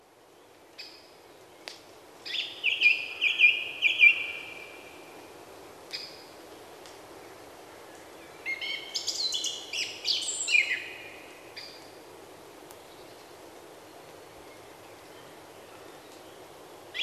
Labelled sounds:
Song Thrush (Turdus philomelos)
- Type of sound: song
- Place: Heidenheim (near Sontheim), Stuttgart, Baden-Wurttemberg, Germany
- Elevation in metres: 440
- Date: 2013-05-12 20:00
- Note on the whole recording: Mixed forest